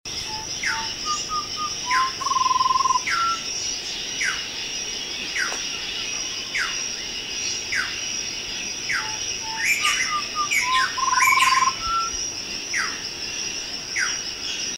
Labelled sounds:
Rufous-and-white Wren (Thryophilus rufalbus)
- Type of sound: song
- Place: between Minca and RNA El Dorado, Sierra de Santa Marta, Magdalena, Colombia
- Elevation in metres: 1300
- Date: 2011-11-21